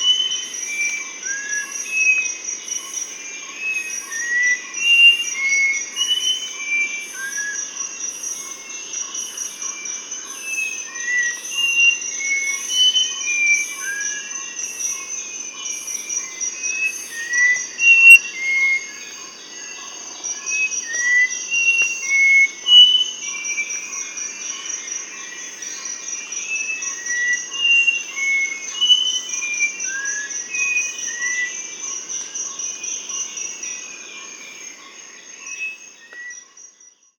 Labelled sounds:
Sooty-capped Babbler (Malacopteron affine)
- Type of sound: song